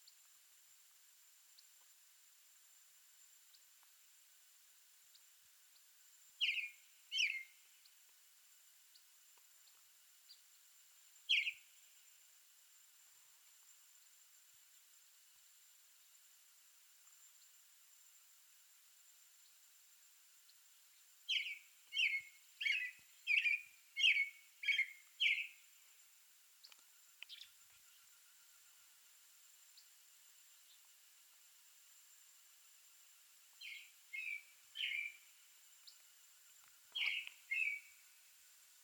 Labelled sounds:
American Robin (Turdus migratorius)
- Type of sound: song